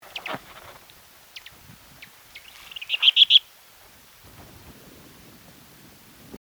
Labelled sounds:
Rufous-banded Miner (Geositta rufipennis)
- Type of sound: call, song
- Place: Meseta Lago Buenos Aires, Santa Cruz, Argentina
- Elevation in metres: 1400
- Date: 2018-02-22 19:00